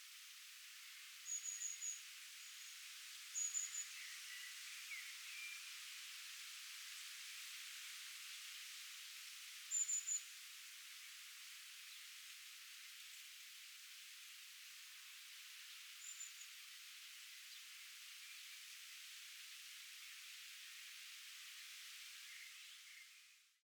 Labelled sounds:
Long-tailed Tit (Aegithalos caudatus)
- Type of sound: call